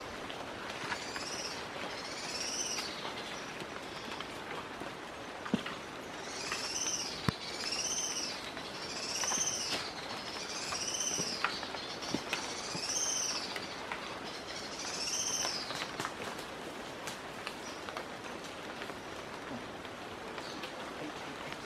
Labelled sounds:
Moss-backed Tanager (Bangsia edwardsi)
- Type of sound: song
- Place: Reserva Natural río Ñambí, Vereda el Barro, Altaquer, Barbacoas, Nariño., Colombia
- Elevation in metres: 1400
- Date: 2017-10-16 12:15